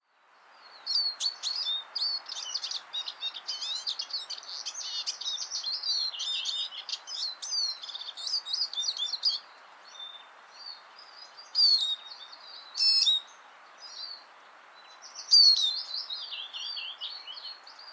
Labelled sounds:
Eurasian Siskin (Spinus spinus)
- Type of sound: call, flight call, song
- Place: Kalana, Hiiumaa vald, Hiiu maakond, Estonia
- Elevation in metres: 0
- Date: 2021-05-11 08:00
- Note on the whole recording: Many different calls from migrants and local birds at a watchpoint. HPF NR